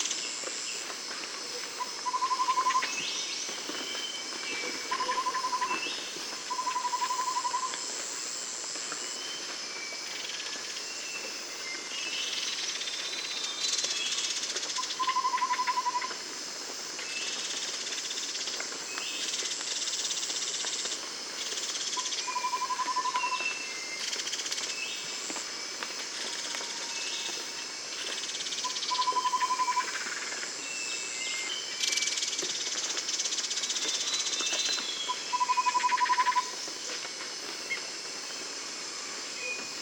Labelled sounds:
Grey-hooded Babbler (Cyanoderma bicolor)